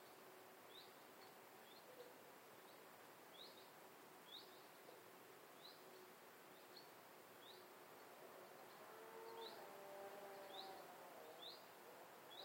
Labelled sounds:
Common Chiffchaff (Phylloscopus collybita)
- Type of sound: call